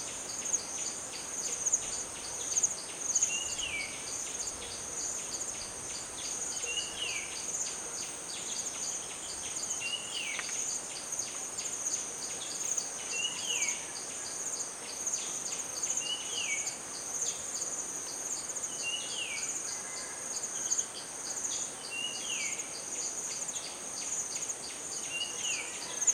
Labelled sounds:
Puff-throated Babbler (Pellorneum ruficeps)
- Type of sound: call